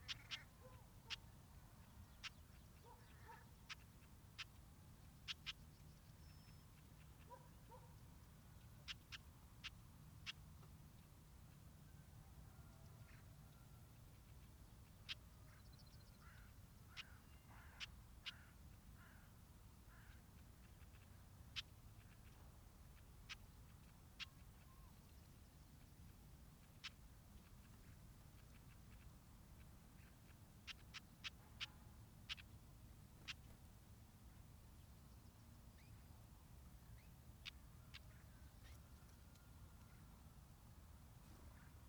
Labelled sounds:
Booted Warbler (Iduna caligata)
- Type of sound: alarm call